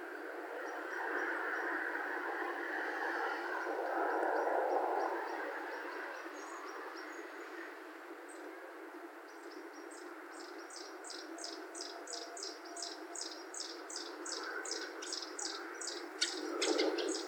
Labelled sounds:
Long-tailed Tit (Aegithalos caudatus)
- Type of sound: alarm call, call
- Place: Bobingen / Schwettinger -in Bayern, Germany
- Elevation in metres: 516
- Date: 2020-01-04